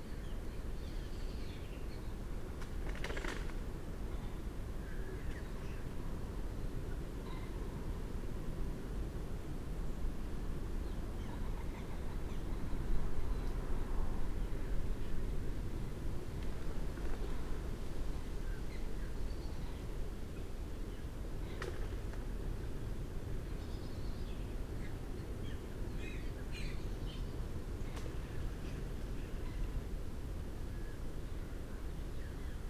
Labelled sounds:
Common Pheasant (Phasianus colchicus)